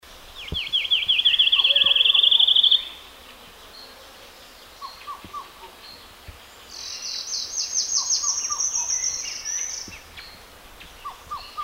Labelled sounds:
Stripe-throated Jery (Neomixis striatigula)
- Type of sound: song
- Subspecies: sclateri
- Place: Mantadia National Park, Moramanga, Toamasina, Madagascar
- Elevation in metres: 950
- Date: 2013-11-17 10:30